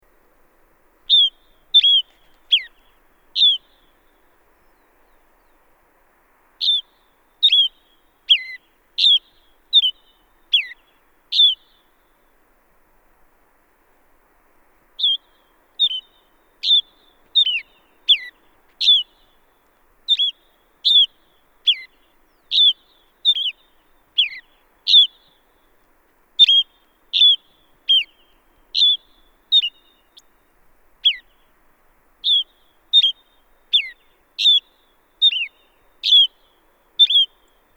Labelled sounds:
Yellow-bridled Finch (Melanodera xanthogramma)
- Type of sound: song
- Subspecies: xanthogramma
- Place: Garibaldi Pass, Tierra del Fuego, Argentina
- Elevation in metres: 640
- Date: 2011-11-01 12:00